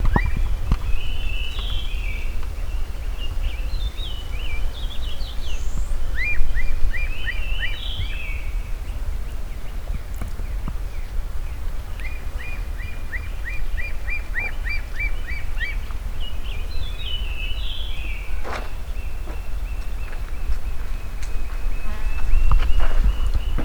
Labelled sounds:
Brown Snake Eagle (Circaetus cinereus)
- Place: Miombo on way to Kanjonde, Angola
- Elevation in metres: 1700
- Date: 2021-08-31 11:20